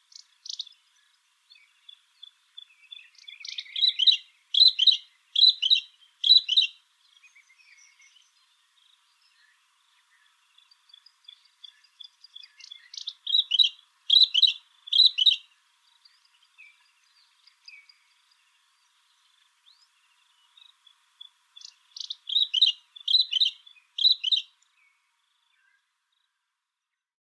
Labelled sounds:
Long-billed Crombec (Sylvietta rufescens)
- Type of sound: song